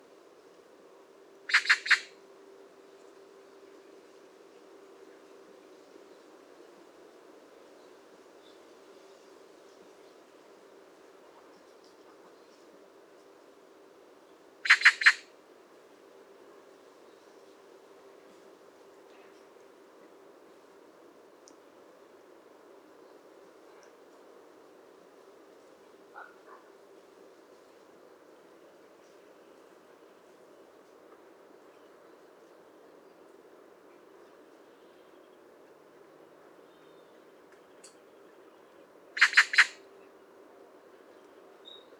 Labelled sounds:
Oriental Magpie (Pica serica)
- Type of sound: call
- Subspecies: serica
- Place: Mai Po NR, New Territories, Hong Kong, China
- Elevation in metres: 10
- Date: 2011-01-08 15:00